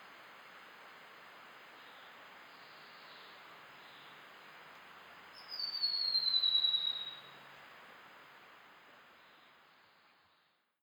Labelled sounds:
Grey-throated Babbler (Stachyris nigriceps)
- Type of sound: song